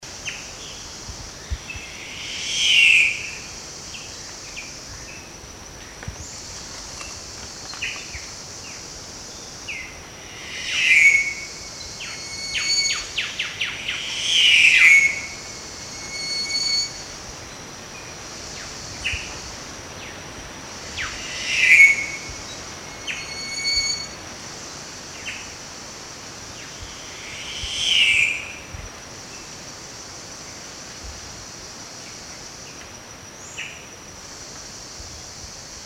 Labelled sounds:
Spangled Drongo (Dicrurus bracteatus)
- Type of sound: call
- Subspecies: longirostris
- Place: lower Baranaigasi Ridge, Makira, Solomon Islands
- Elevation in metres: 350
- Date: 2006-12-05 09:35
- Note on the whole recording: Tape ref. B 165-180